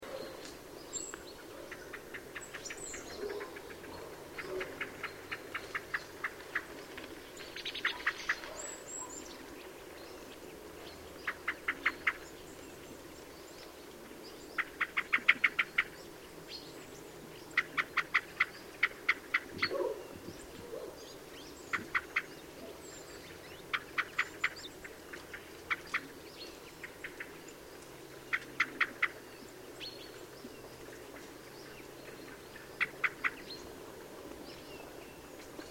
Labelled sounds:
Common Blackbird (Turdus merula)
- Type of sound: alarm call
- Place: Prémillieu, Ain, Auvergne-Rhône-Alpes, France
- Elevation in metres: 900
- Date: 2017-10-14 08:30
- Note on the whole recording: Merle caché dans les haies bordant les prés à vache